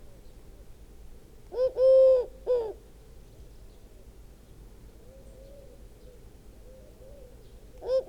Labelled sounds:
Eurasian Collared Dove (Streptopelia decaocto)
- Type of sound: song
- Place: Ryedale District (near Helperthorpe), North Yorkshire, England, United Kingdom
- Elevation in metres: 80
- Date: 2015-09-07 06:28
- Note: Collared dove song ..? not filtered ... parabolic